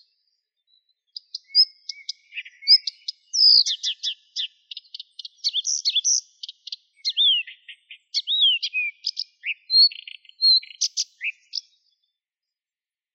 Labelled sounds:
Blyth's Reed Warbler (Acrocephalus dumetorum)
- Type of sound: song